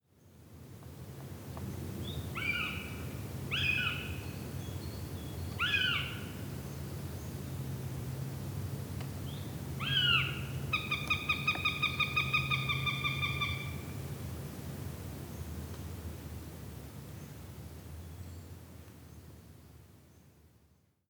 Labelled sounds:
Northern Goshawk (Accipiter gentilis)
- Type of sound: call
- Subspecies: gentilis
- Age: adult
- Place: Naturpark Stromberg-Heuchelberg, Baden-Württemberg, Germany
- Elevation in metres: 400
- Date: 2020-03-31 17:06
- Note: Unattended recording from frequently used forest track in mixed forest. High-pass filter 75 Hz 48 dB, Volume +10 dB. Extract of XC585603. Equipment: Sony PCM-D100. Not exact location due to conservation